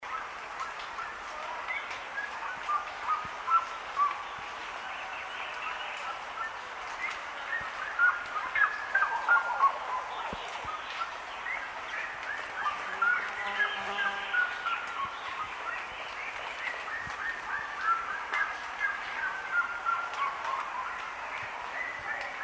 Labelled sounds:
Red-legged Seriema (Cariama cristata)
- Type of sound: duet, song
- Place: Virgínia - MG, Brazil
- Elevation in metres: 800
- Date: 2009-08-19 08:40